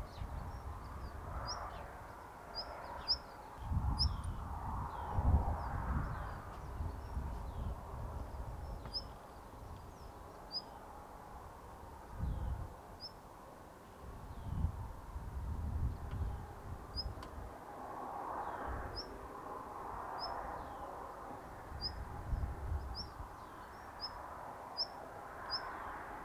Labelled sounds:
Black Redstart (Phoenicurus ochruros)